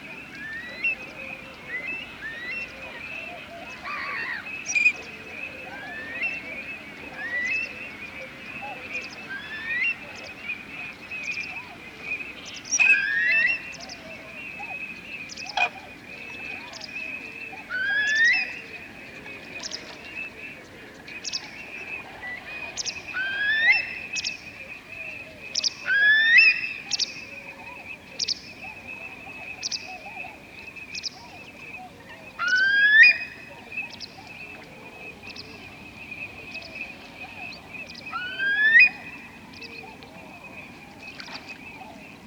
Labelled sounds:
Eurasian Curlew (Numenius arquata)
- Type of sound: nocturnal flight call
- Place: Radonvilliers, Aube, Grand Est, France
- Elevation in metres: 140
- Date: 2022-01-01 00:00